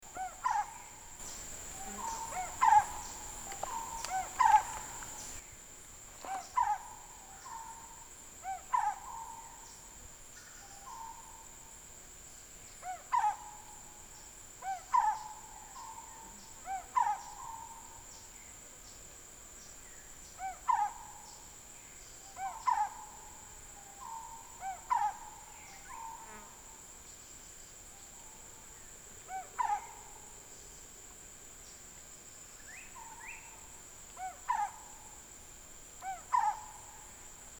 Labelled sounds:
Lineated Barbet (Psilopogon lineatus)
- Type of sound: call
- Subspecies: hodgsoni
- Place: Sangkrous Preychheu Community Forest, Cambodia
- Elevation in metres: 60
- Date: 2010-11-12 11:00